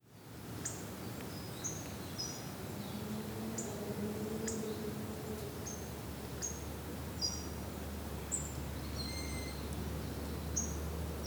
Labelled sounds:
Hawfinch (Coccothraustes coccothraustes)
- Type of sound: song
- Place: Naturpark Stromberg-Heuchelberg, Baden-Württemberg, Germany
- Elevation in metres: 400
- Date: 2020-03-27 15:59
- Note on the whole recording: Unattended recording from frequently used forest track in mixed forest. High-pass filter 75 Hz 48 dB , 400 Hz 6 dB, Volume +10 dB. Equipment: Sony PCM-D100. Extract of XC555704. Not exact location due to conservation. Under the wings of Northern Goshawk - Soundscapes